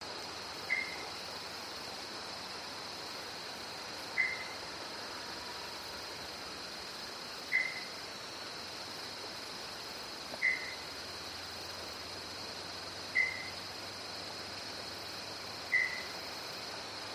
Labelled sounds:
Small-billed Tinamou (Crypturellus parvirostris)
- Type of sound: call
- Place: Arcos, Minas Gerais, Brazil
- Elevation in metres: 750
- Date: 2013-05-01 17:00